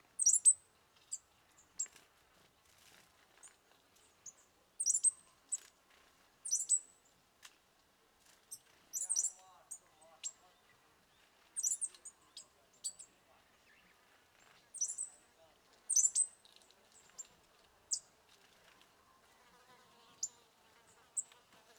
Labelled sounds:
Coal Tit (Periparus ater)